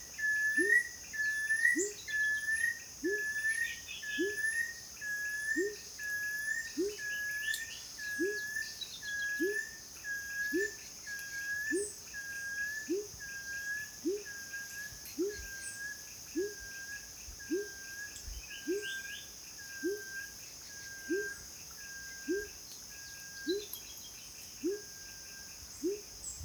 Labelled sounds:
Uniform Crake (Amaurolimnas concolor)
- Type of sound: song
- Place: Jaboticabal, São Paulo, Brazil
- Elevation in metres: 600
- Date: 2020-11-28 17:23